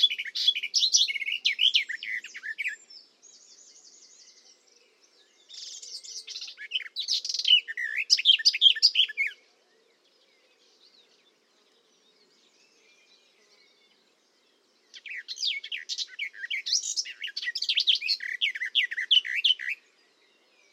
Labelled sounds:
Garden Warbler (Sylvia borin)
- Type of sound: song